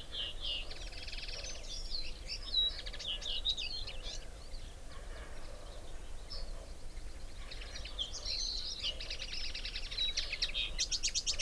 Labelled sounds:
Common Linnet (Linaria cannabina)
- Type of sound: song